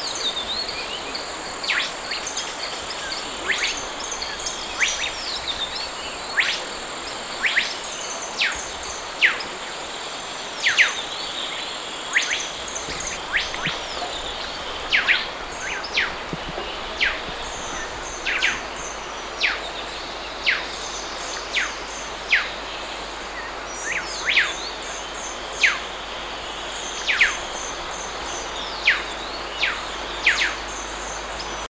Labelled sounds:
Pollen's Vanga (Xenopirostris polleni)